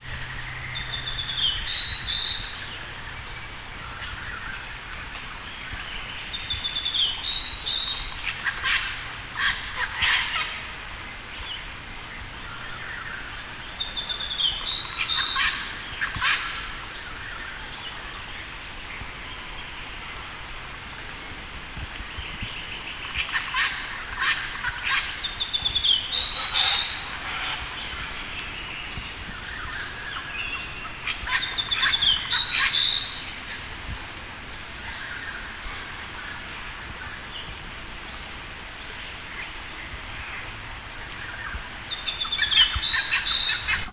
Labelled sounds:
Rose Robin (Petroica rosea)
- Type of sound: call, song
- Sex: male
- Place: Royal National Park, New South Wales, Australia
- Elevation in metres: 30
- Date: 2016-10-18 06:30
- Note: Adult male calling from high in the canopy